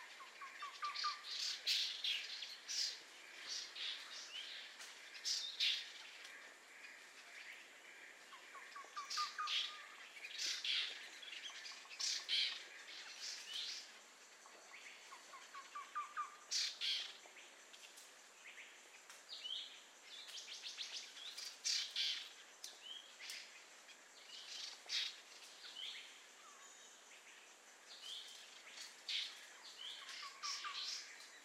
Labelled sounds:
Orange-breasted Trogon (Harpactes oreskios)
- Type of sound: song